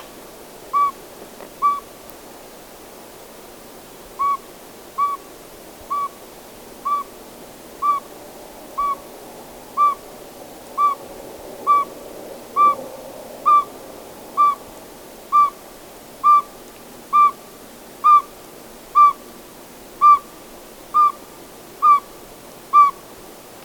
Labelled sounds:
Northern Pygmy Owl (Glaucidium californicum)
- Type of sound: call